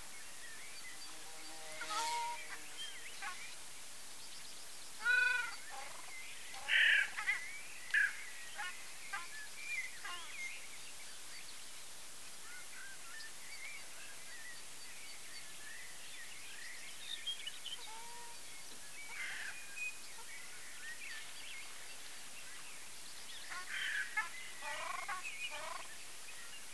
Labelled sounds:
Ruddy Shelduck (Tadorna ferruginea)